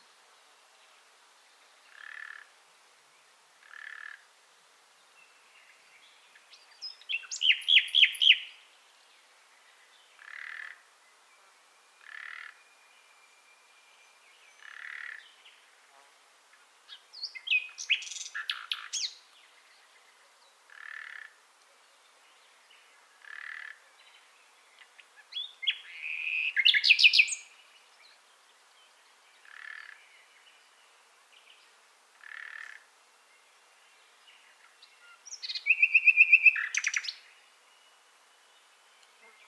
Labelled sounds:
Common Nightingale (Luscinia megarhynchos)